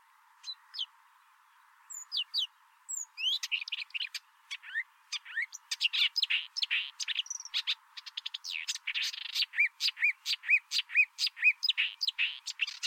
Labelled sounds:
Marsh Warbler (Acrocephalus palustris)
- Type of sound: song